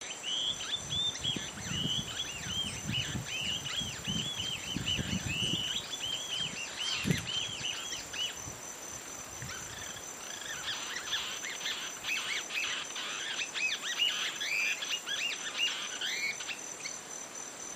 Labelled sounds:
Three-toed Jacamar (Jacamaralcyon tridactyla)
- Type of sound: song
- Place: Pedra do Indaiá, Minas Gerais, Brazil
- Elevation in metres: 850
- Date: 2013-04-29 09:00